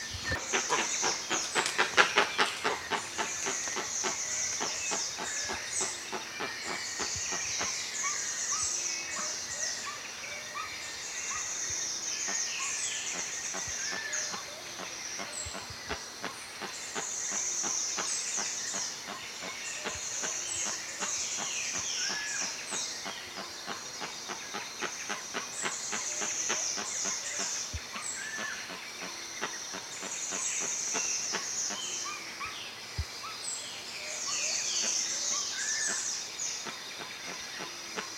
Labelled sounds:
Rusty-margined Guan (Penelope superciliaris)
- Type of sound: call
- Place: Boa Nova humid area, Bahia, Brazil
- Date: 2004-02-06 05:15
- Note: ID certainty 95%. (Archiv. tape 308 side B track 9 seq. C)